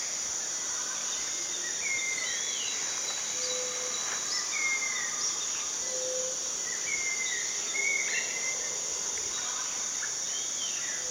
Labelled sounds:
Cinnamon Attila (Attila cinnamomeus)
- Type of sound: call
- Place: Uarini, State of Amazonas, Brazil
- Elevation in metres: 40
- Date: 2018-04-04 07:30